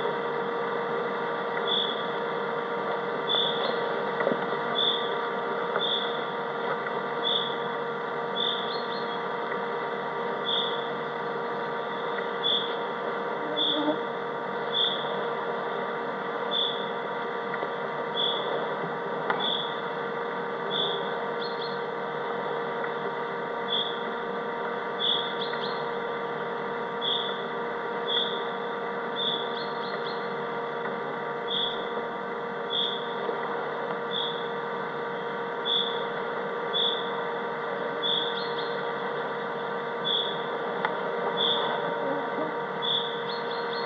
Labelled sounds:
Common Chaffinch (Fringilla coelebs)
- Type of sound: call